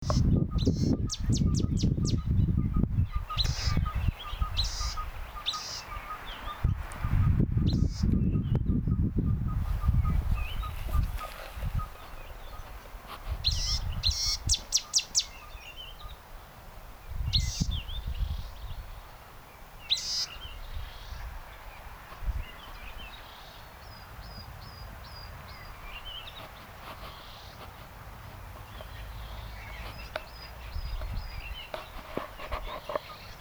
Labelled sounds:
Yellow-fronted Tinkerbird (Pogoniulus chrysoconus)
- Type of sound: call
- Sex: male
- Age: adult
- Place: Hwiti Mountain, Haernertsburg, Limpopo, South Africa
- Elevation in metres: 1800
- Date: 2019-12-09 09:00